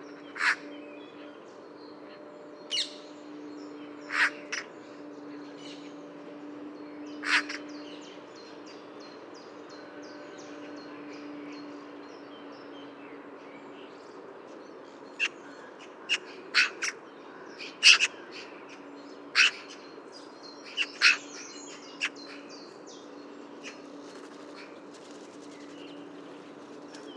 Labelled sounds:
Eurasian Magpie (Pica pica)
- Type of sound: call